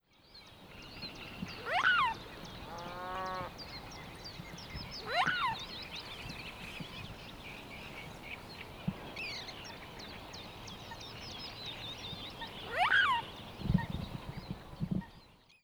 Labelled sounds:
Mute Swan (Cygnus olor)
- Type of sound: alarm call, call
- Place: Aardlapalu, Kastre Rural Municipality, Tartu maakond, Estonia
- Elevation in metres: 30
- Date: 2022-06-06 05:30